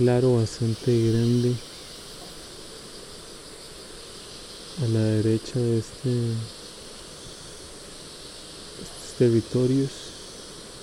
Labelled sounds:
Long-billed Hermit (Phaethornis longirostris)
- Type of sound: song